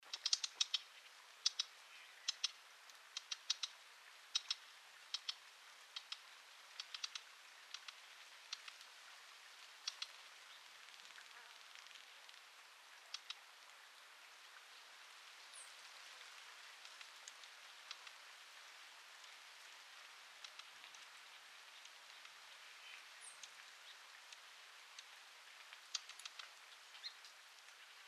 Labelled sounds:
Green Kingfisher (Chloroceryle americana)
- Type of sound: call
- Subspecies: hachisukai
- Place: San Bernardino National Wildlife Refuge, Cochise County, Arizona, United States
- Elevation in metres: 1100
- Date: 2017-11-15 11:04
- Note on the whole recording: minor rarity at this location; male, perched